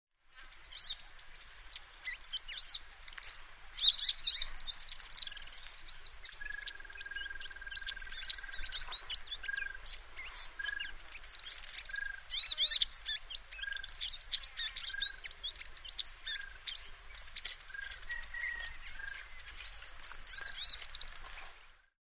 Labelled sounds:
Pygmy Sunbird (Hedydipna platura)
- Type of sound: song
- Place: Tono Dam, Upper East, Ghana
- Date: 2022-03-14 16:00